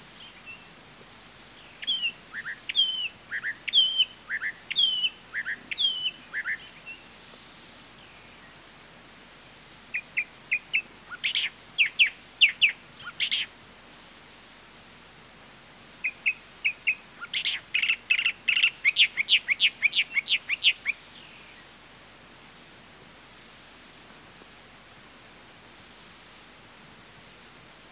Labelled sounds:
Patagonian Mockingbird (Mimus patagonicus)
- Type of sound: song